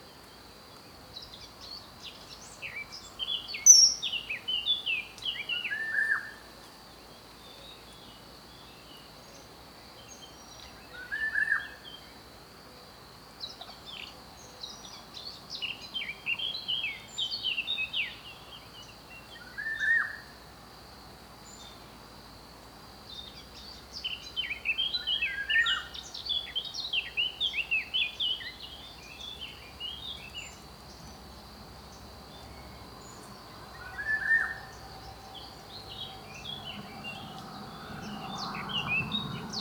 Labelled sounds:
Eurasian Blackcap (Sylvia atricapilla)
- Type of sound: song